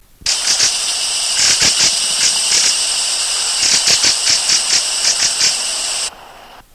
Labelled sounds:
Fruithunter (Chlamydochaera jefferyi)
- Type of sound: call
- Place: Sabah; Mt. Kinabalu National Park, Malaysia
- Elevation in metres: 1700
- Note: Previously published on AVoCet as AV4965. Certainty: 100%. ID determined by: seen. GPS: estimate from Google Earth. Narration sounds fast. Recorded Jul 1989